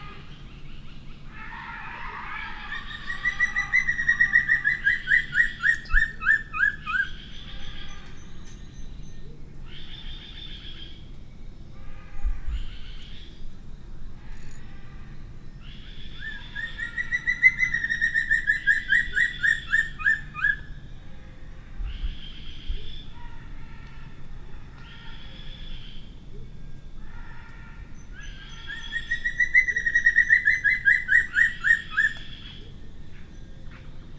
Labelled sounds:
Buff-throated Woodcreeper (Xiphorhynchus guttatus)
- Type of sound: song
- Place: Tapirapé Aquirí National Forest, Brazil
- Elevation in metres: 220
- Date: 2021-08-12 06:00